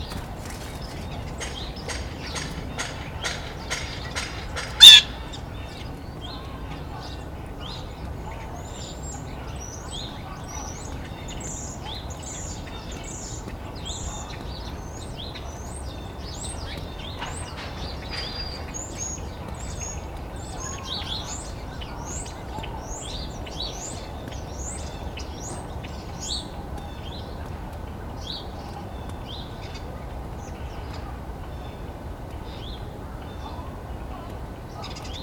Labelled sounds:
Blue Jay (Cyanocitta cristata)